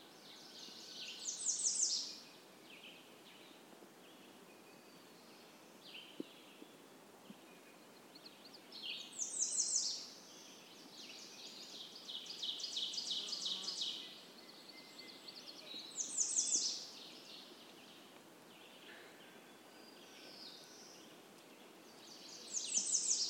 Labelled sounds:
Chestnut-sided Warbler (Setophaga pensylvanica)